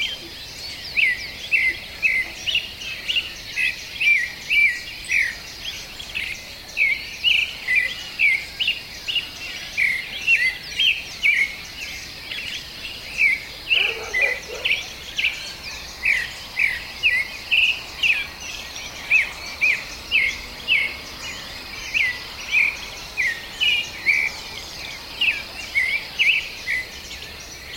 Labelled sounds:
Creamy-bellied Thrush (Turdus amaurochalinus)
- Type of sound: song